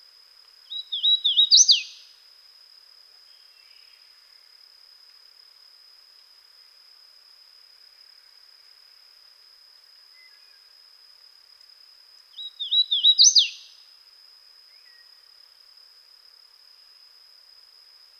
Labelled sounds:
Hooded Warbler (Setophaga citrina)
- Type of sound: song